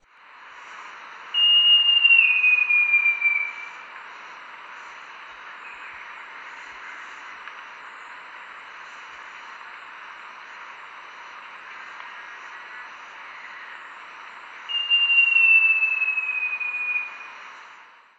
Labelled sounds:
Great Jacamar (Jacamerops aureus)
- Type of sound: song
- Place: BDFFP, Amazonas state, Brazil
- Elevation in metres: 110